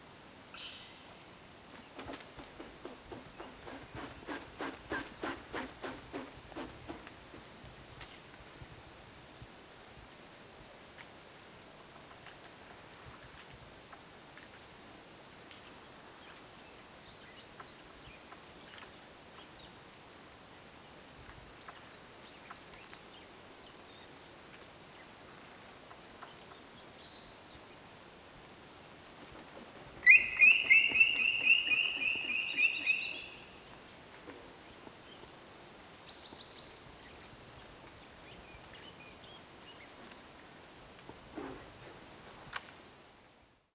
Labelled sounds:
Black Woodpecker (Dryocopus martius)